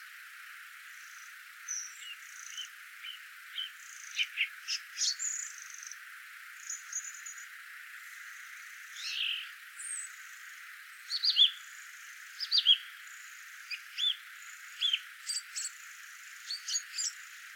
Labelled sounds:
Song Thrush (Turdus philomelos)
- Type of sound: song